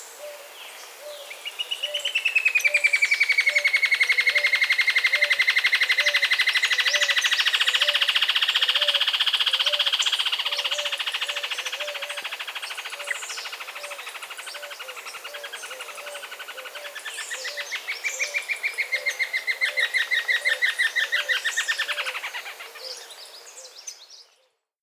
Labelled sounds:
Straight-billed Woodcreeper (Dendroplex picus)
- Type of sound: song
- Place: Mana Dulce, Cundinamarca, Colombia
- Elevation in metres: 380
- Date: 2020-04-04 09:00
- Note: same ind. as XC541930